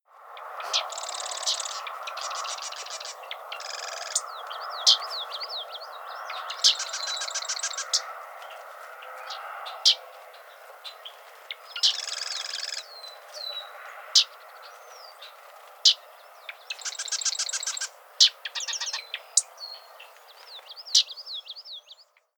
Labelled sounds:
Marsh Wren (Cistothorus palustris)
- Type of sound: song
- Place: 4.7km NW of Vandalia, Valley County, Montana, United States
- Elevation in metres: 650
- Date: 2015-06-24